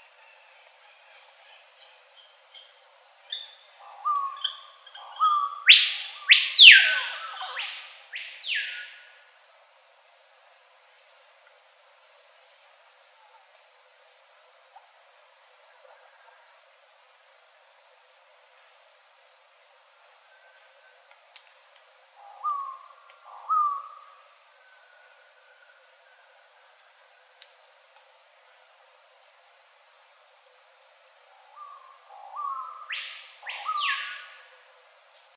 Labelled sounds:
Screaming Piha (Lipaugus vociferans)